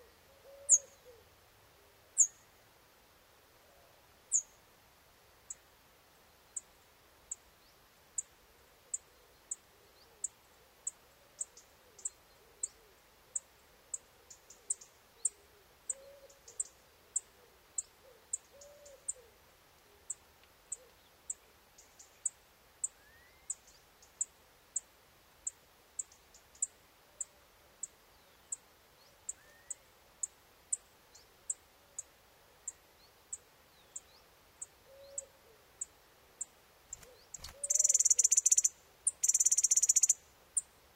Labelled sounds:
Cirl Bunting (Emberiza cirlus)